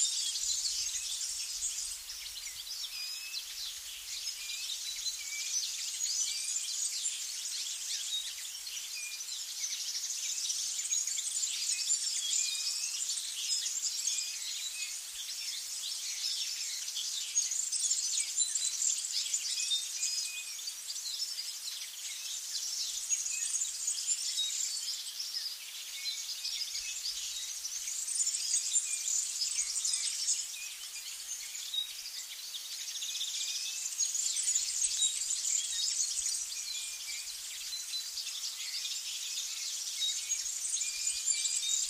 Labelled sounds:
European Serin (Serinus serinus)
- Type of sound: song